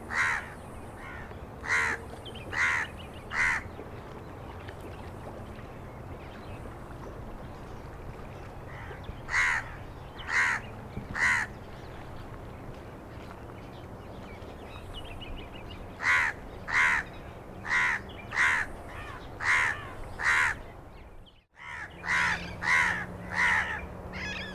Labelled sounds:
House Crow (Corvus splendens)
- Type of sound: call